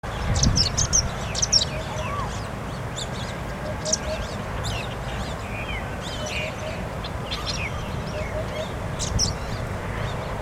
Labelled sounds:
Eurasian Hoopoe (Upupa epops)
- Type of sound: song
- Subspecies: longirostris
- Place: Tambon Pak Nam Pran, Amphoe Pran Buri, Chang Wat Prachuap Khiri Khan, Thailand
- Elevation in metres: 0
- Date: 2016-01-22 09:00